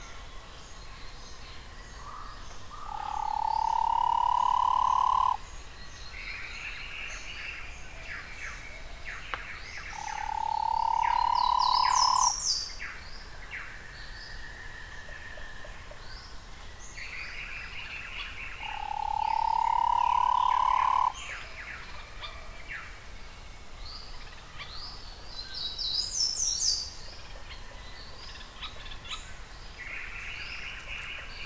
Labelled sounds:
White-breasted Tapaculo (Eleoscytalopus indigoticus)
- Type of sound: song
- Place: Intervales National Park, Sao Paulo, Brazil
- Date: 2004-08-05 08:30
- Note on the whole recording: ID certainty 100%. (Archiv. tape 330 side B track 30 seq. A)